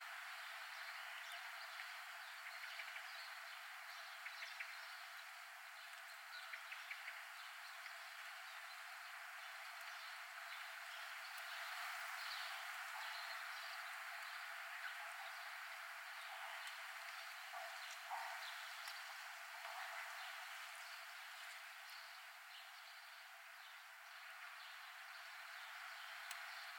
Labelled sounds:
House Sparrow (Passer domesticus)
- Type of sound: song
- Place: Bobingen / Schwettinger -in Bayern, Germany
- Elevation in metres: 516
- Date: 2021-02-12